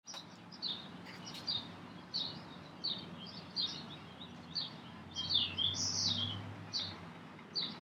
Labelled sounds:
Italian Sparrow (Passer italiae)
- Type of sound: song
- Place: Losone, Locarno, Ticino, Switzerland
- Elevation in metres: 240
- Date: 2017-06-16 09:30